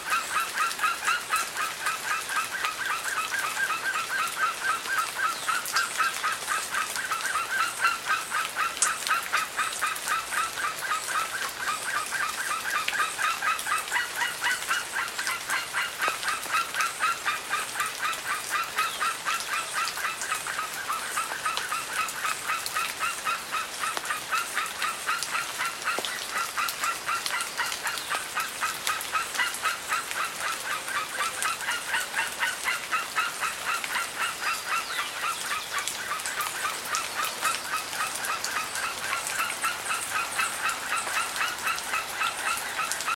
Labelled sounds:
Andean Guan (Penelope montagnii)
- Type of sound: call